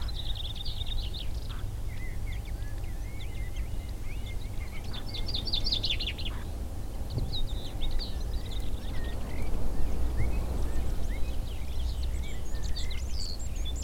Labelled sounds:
Long-tailed Tit (Aegithalos caudatus)